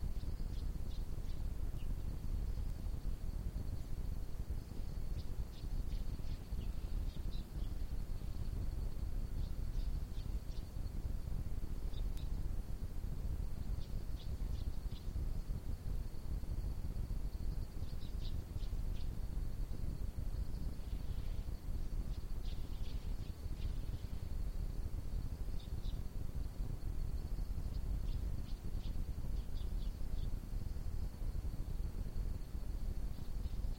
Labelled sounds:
Grey-backed Camaroptera (Camaroptera brevicaudata)
- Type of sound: call, song
- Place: Lake Elementaita, Kenya
- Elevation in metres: 1800
- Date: 2014-09-13 18:00